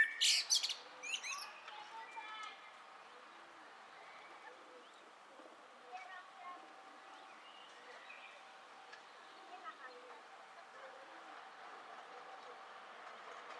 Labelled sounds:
Common Blackbird (Turdus merula)
- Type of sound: song